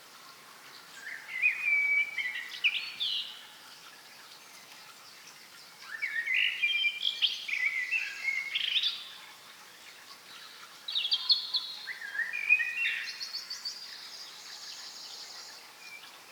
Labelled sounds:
Common Blackbird (Turdus merula)
- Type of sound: song